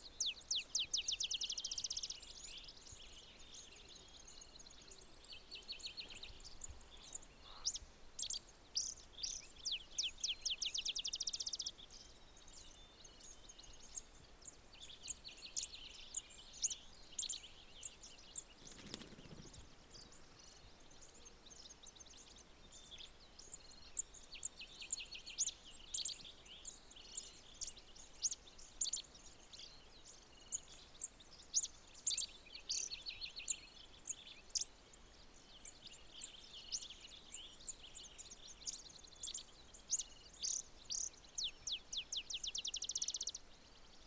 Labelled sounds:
Botteri's Sparrow (Peucaea botterii)
- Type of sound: song